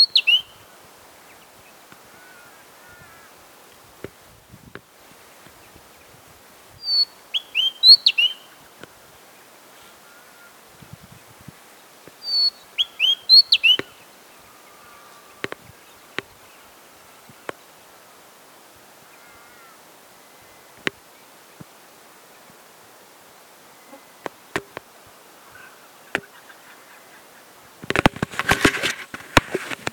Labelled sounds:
Western Bristlebird (Dasyornis longirostris)
- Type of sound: song